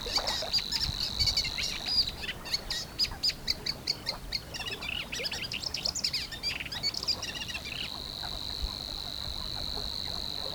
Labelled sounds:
Moustached Warbler (Acrocephalus melanopogon)
- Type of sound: song